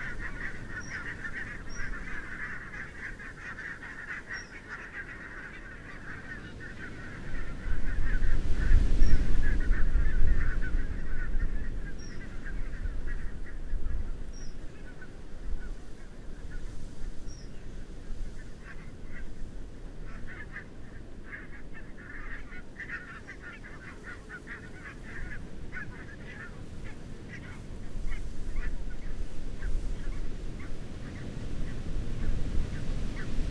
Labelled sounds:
Barnacle Goose (Branta leucopsis)